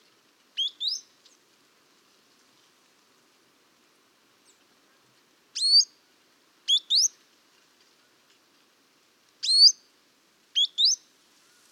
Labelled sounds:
Ochre-cheeked Spinetail (Synallaxis scutata)
- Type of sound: song